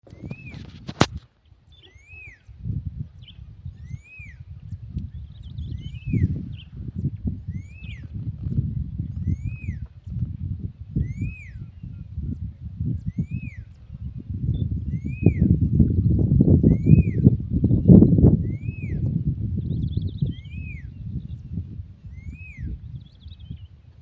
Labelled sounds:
Friedmann's Lark (Mirafra pulpa)
- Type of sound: song
- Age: adult
- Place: Babu's camp, Mkomazi National park, Tanzania
- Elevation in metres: 800
- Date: 2022-12-25 17:08
- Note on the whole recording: bird singing on top of a small bush in open grassy plains